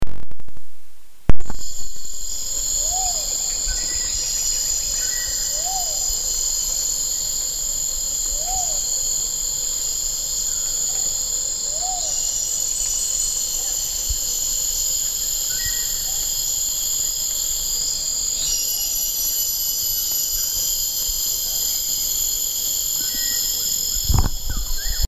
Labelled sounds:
Barusan Cuckoo-Dove (Macropygia modiglianii)
- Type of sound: song
- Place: Simeulu Barat, Simeulue, Aceh, Indonesia
- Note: Recorded by James Eaton, December 2010